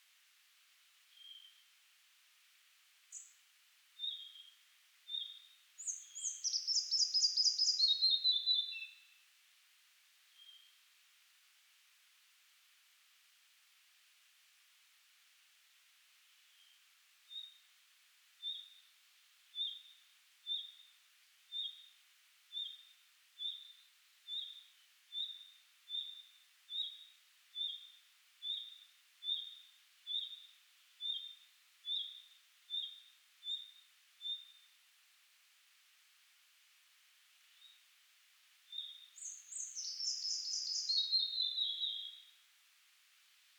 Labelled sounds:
Red-breasted Flycatcher (Ficedula parva)
- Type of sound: song